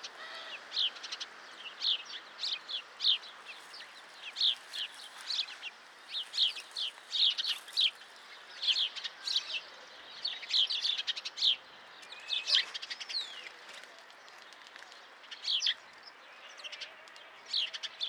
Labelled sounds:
Italian Sparrow (Passer italiae)